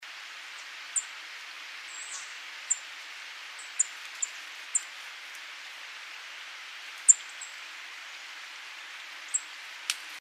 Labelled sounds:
Tufted Titmouse (Baeolophus bicolor)
- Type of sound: call
- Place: Lower Moreland (near Huntingdon Valley), Montgomery, Pennsylvania, United States
- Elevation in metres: 40
- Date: 2009-02-08 07:30
- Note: foraging bird